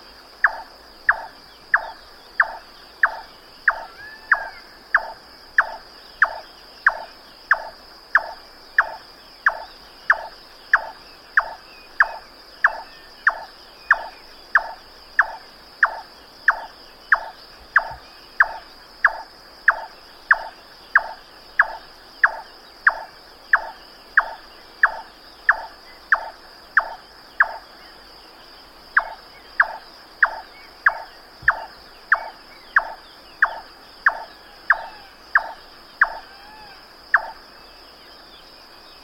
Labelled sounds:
Large-tailed Nightjar (Caprimulgus macrurus)
- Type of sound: song